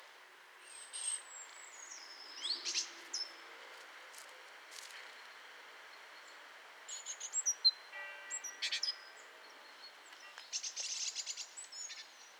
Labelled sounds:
Great Tit (Parus major)
- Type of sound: "ping" calls, alarm call, call, chatter, high whistling calls, song
- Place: Herblay, Val-d'Oise, Île-de-France, France
- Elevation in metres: 20
- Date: 2019-01-05 09:00